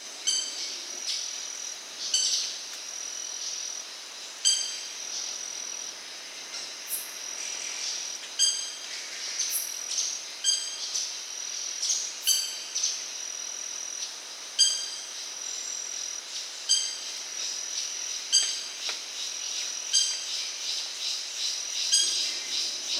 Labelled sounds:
Maroon Woodpecker (Blythipicus rubiginosus)
- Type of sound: call
- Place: Fraser's Hill, Pahang, Malaysia
- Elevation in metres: 1200
- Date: 2012-10-26 08:30